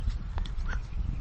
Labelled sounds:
Black-crowned Night Heron (Nycticorax nycticorax)
- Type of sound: flight call
- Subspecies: nycticorax
- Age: adult
- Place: Gmina Osiek (near Osiek), Powiat oświęcimski, Małopolskie, Poland
- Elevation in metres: 260
- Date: 2021-05-11 18:41